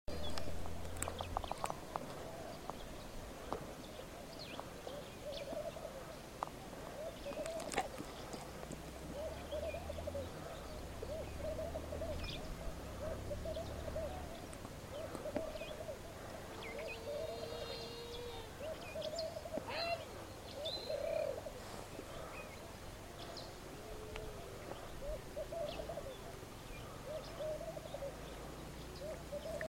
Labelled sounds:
Somali Starling (Onychognathus blythii)
- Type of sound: flight call
- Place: Danaghan near Hadibo, Yemen
- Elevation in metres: 20
- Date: 2014-01-02 10:30
- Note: Two birds calling in flight